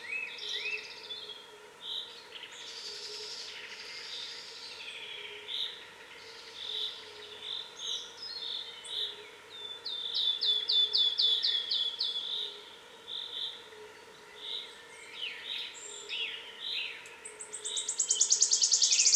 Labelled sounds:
Wood Warbler (Phylloscopus sibilatrix)
- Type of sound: song